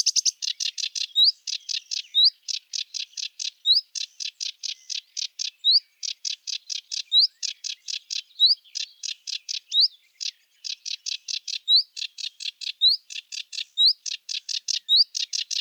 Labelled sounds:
Sedge Warbler (Acrocephalus schoenobaenus)
- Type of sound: song